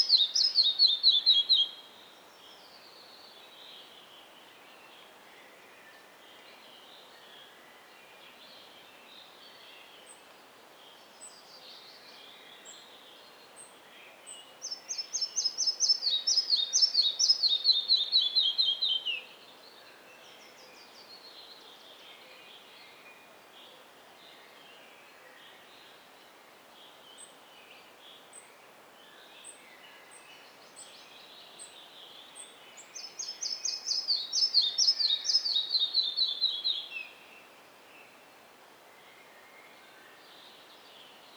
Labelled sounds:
Red-breasted Flycatcher (Ficedula parva)
- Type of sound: song